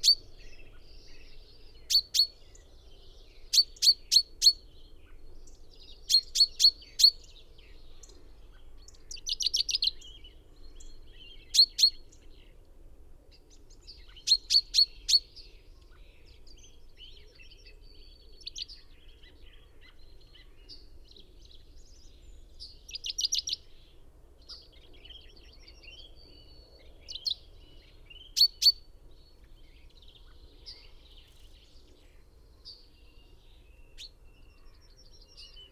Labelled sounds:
Common Chaffinch (Fringilla coelebs)